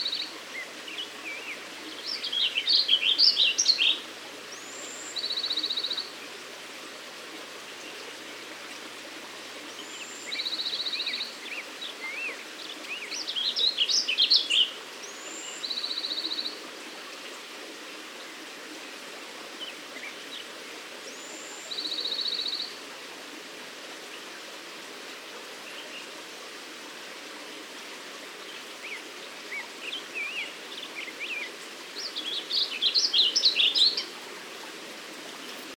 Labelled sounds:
Warbling Vireo (Vireo gilvus)
- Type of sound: song